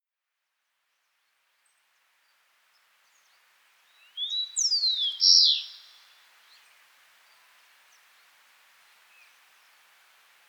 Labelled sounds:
Rufous-collared Sparrow (Zonotrichia capensis)
- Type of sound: song
- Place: Recinto del Pensamiento, Manizales, Colombia
- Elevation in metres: 2200
- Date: 2022-07-04 18:03